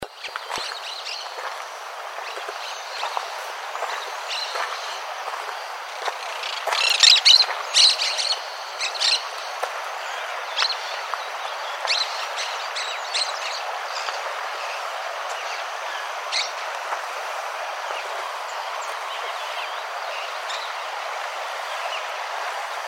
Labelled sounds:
Cliff Parakeet (Myiopsitta luchsi)
- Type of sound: call
- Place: Rio Mizque canyon mouth, W Saipina, Santa Cruz, Bolivia
- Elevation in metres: 1350
- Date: 2010-09-15 10:50
- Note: Natural vocalizations from a flock in flight